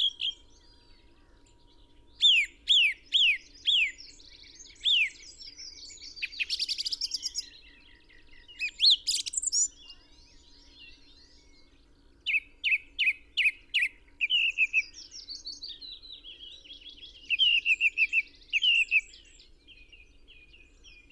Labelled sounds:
Song Thrush (Turdus philomelos)
- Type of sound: song